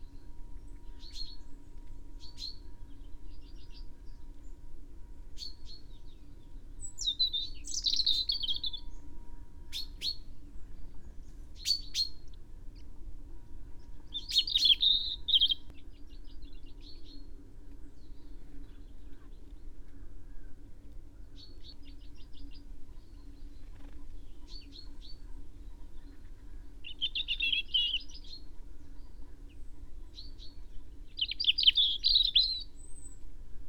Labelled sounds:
European Robin (Erithacus rubecula)
- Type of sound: song